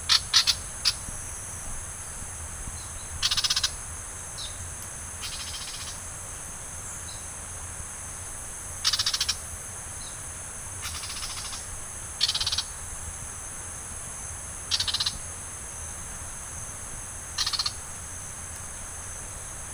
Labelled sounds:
Bay Wren (Cantorchilus nigricapillus)